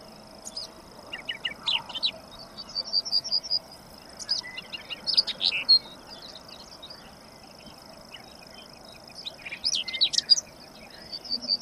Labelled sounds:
Common Whitethroat (Curruca communis)
- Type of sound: song